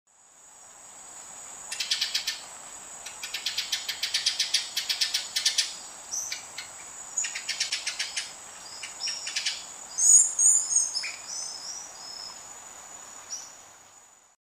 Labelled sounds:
Ochre-breasted Tanager (Chlorothraupis stolzmanni)
- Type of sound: call, flight call
- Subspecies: dugandi
- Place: Esmeraldas: Cooperativa Nueva Aurora, Río Guadero, Ecuador
- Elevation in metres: 450
- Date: 2001-04-23